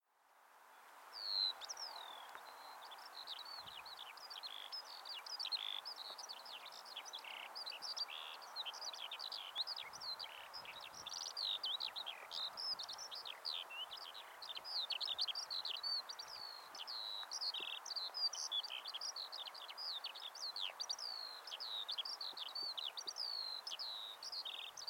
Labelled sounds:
Eurasian Skylark (Alauda arvensis)
- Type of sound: song
- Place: Lichfield District (near Hilton), Staffordshire, England, United Kingdom
- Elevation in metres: 110
- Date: 2020-07-16 16:30
- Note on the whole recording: Singing whilst perched in weed-covered set-aside field. High pass filter at 12db / 1000Hz applied